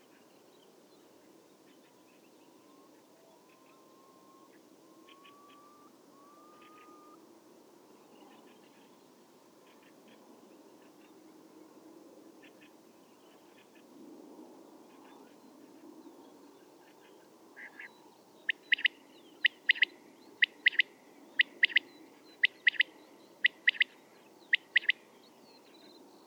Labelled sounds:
Common Quail (Coturnix coturnix)
- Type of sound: call